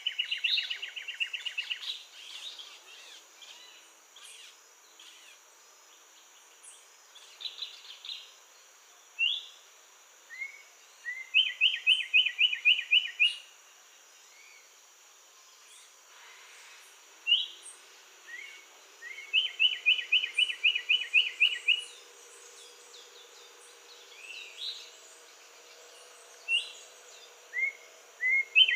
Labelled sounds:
Black-striped Sparrow (Arremonops conirostris)
- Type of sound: song